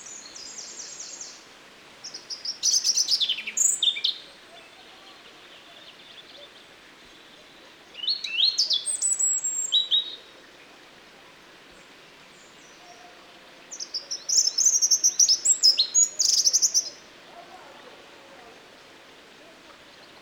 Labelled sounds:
European Robin (Erithacus rubecula)
- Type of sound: song